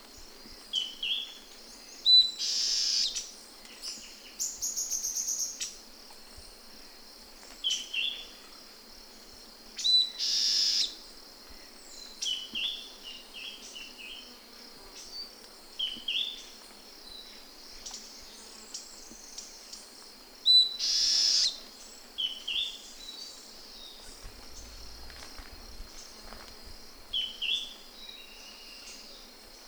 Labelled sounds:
Ochre-rumped Antbird (Drymophila ochropyga)